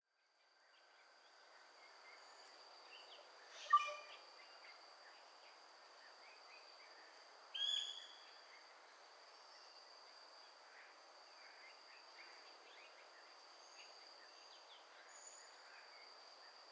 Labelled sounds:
Malayan Black Magpie (Platysmurus leucopterus)
- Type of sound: call, song
- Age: adult
- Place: Taman Botani Shah Alam, Selangor, Malaysia
- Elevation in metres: 50
- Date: 2022-12-28 10:00